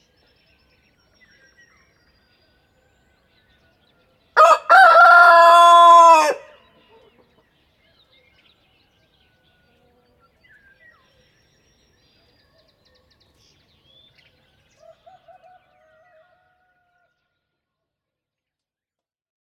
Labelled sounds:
Red Junglefowl (Gallus gallus)
- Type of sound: song